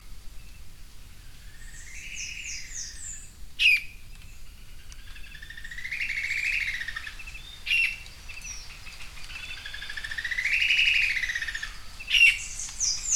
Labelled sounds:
Great Xenops (Megaxenops parnaguae)
- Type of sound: call, song
- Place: Chapada de Araripe, Ceará, Brazil
- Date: 2004-01-29 08:00
- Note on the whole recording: ID certainty 100%. (Archiv. tape 304 side A track 14 seq. B)